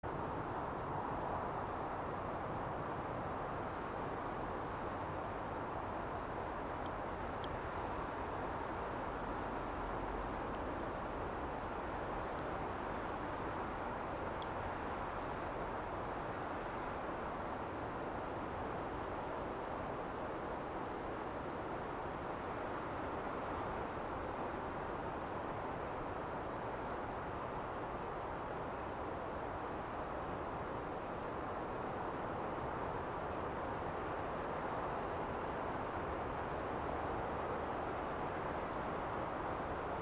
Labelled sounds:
Red-flanked Bluetail (Tarsiger cyanurus)
- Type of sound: alarm call
- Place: Noyabrsk, Gorod Noyabr'sk, Yamalo-Nenets Autonomous Okrug, Russian Federation
- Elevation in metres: 110
- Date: 2018-05-28 08:00